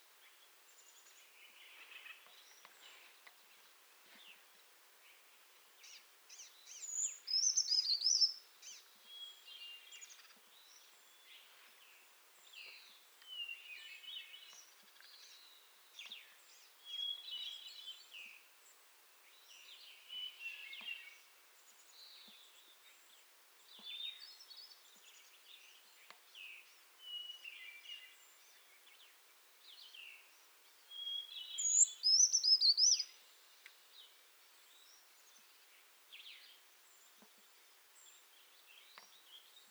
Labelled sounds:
Brown Creeper (Certhia americana)
- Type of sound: song